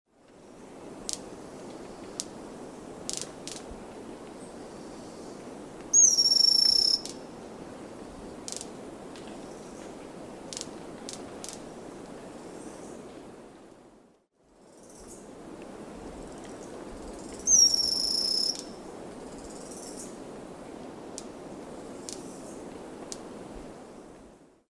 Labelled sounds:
Bronze-olive Pygmy Tyrant (Pseudotriccus pelzelni)
- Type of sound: call
- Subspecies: pelzelni
- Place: Napo: 'Cabañas San Isidro', 1-2 km SW Cosanga, Ecuador
- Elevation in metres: 2000
- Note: Moore et al. 2013: Bird Sounds of Ecuador DVD Interval shortened 23 s